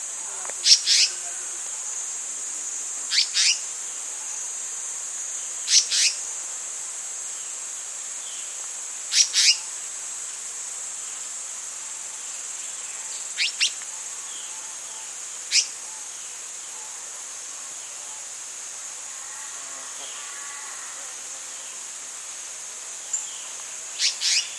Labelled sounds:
Tenggara Paradise Flycatcher (Terpsiphone floris)
- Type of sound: call, song
- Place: Puarlolo, Flores, Indonesia
- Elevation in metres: 500
- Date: 2015-07-17 08:30